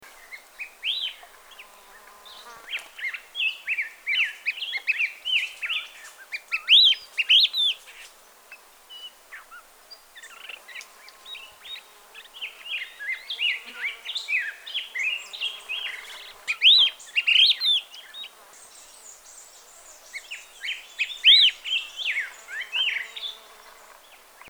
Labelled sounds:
Pileated Flycatcher (Xenotriccus mexicanus)
- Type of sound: song
- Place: Oaxaca, Teotitlan de Valle, Mexico
- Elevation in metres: 1800
- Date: 2015-03-29 11:44